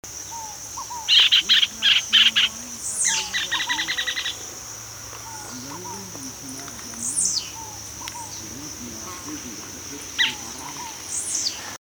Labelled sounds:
Rusty-backed Antwren (Formicivora rufa)
- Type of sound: call
- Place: Guaraí, Tocantins, Brazil
- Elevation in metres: 260
- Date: 2002-02-05 08:25
- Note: cerrado - natural calls by a group of three female plumaged birds